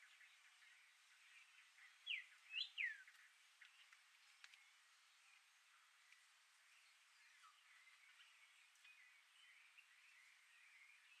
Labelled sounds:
Olivaceous Saltator (Saltator olivascens)
- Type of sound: song
- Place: Cereté, Córdoba, Colombia
- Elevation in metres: 10
- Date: 2016-05-09 17:00